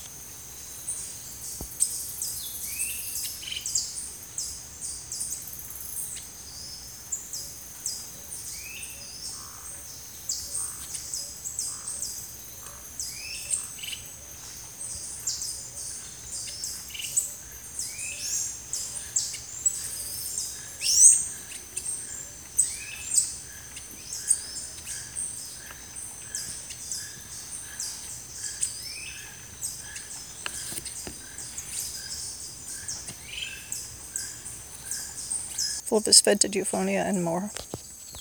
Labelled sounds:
Fulvous-vented Euphonia (Euphonia fulvicrissa)
- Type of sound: call
- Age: adult
- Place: Provincia de Darién, Panama
- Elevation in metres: 100
- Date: 2019-11-28 17:00
- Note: pair, on branch in garden